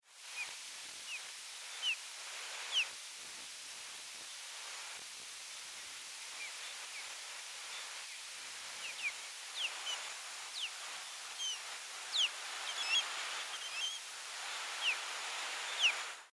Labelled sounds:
Western Osprey (Pandion haliaetus)
- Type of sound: call
- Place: Granada, Nicaragua
- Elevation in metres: 0
- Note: Heavily filtered below 3000 Hz for wind & wave n